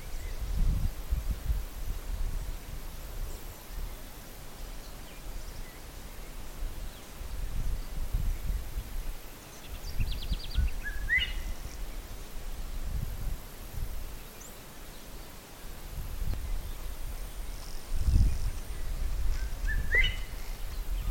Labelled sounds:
Spot-bellied Bobwhite (Colinus leucopogon)
- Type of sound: song